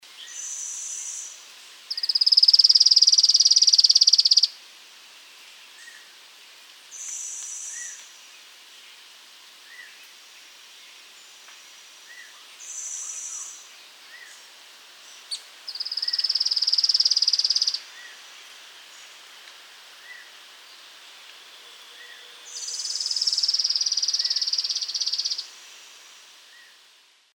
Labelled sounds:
Streak-capped Antwren (Terenura maculata)
- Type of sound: song
- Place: Parque do Zizo, Sao Paulo state, Brazil
- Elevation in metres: 650
- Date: 2006-11-09 07:46
- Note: Humid forest with much bamboo